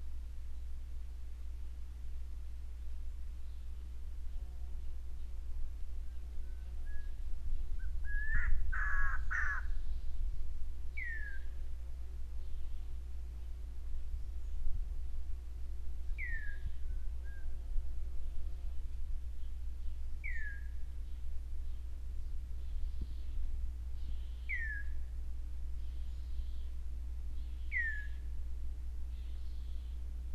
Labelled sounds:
Chestnut-crowned Antpitta (Grallaria ruficapilla)